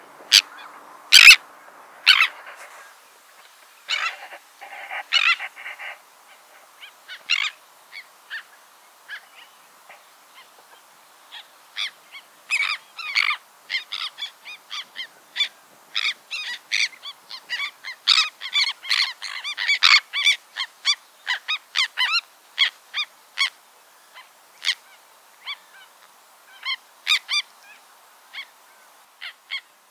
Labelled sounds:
Sandwich Tern (Thalasseus sandvicensis)
- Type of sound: alarm call, call, flight call
- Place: Hyères, Var, Provence-Alpes-Côte d'Azur, France
- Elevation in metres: 0
- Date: 2017-06-18 20:00